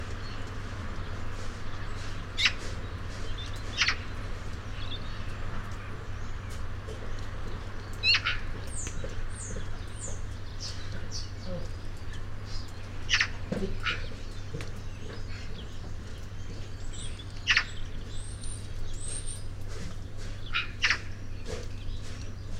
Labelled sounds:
Eurasian Magpie (Pica pica)
- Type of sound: call
- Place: Ireland (near Cobh), Cork, County Cork, Ireland
- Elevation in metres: 0
- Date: 2021-01-31 13:00